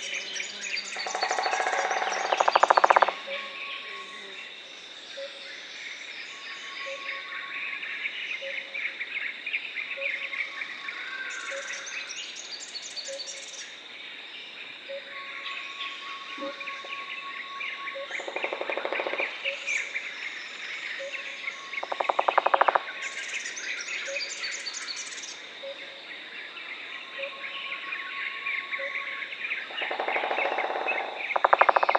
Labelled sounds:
Yellow-crested Woodpecker (Chloropicus xantholophus)
- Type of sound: drumming